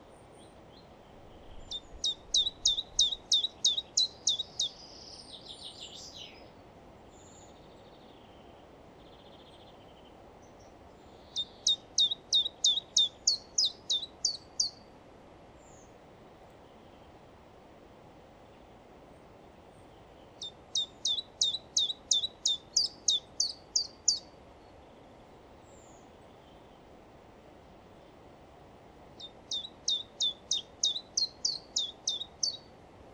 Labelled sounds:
Common Chiffchaff (Phylloscopus collybita)
- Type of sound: song
- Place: Baggböle, Umeå, Västerbottens län, Sweden
- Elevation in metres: 10
- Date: 2017-05-09 07:00